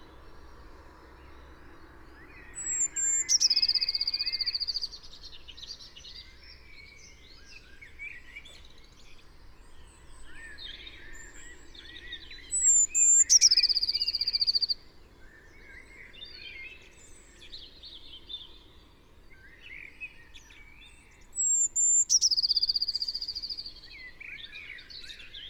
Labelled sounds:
Eurasian Blue Tit (Cyanistes caeruleus)
- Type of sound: song
- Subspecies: obscurus
- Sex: male
- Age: adult
- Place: Ryedale District (near Helperthorpe), North Yorkshire, England, United Kingdom
- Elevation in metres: 80
- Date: 2022-04-13 06:40
- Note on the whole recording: Blue tit song ... not edited ... background noise